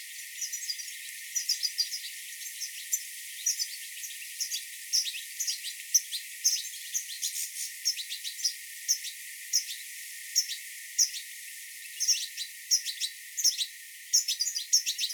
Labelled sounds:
European Goldfinch (Carduelis carduelis)
- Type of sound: call